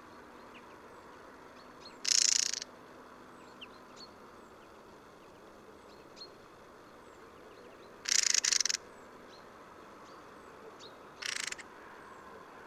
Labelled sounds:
Mistle Thrush (Turdus viscivorus)
- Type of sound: call